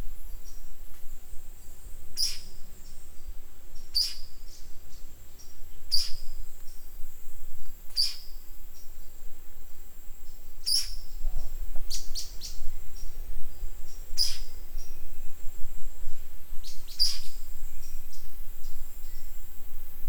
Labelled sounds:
Plain-brown Woodcreeper (Dendrocincla fuliginosa)
- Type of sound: song